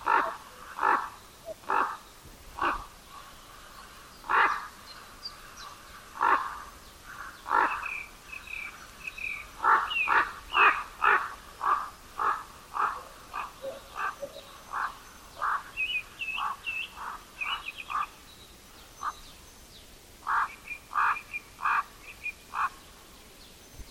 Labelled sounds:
Northern Raven (Corvus corax)
- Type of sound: call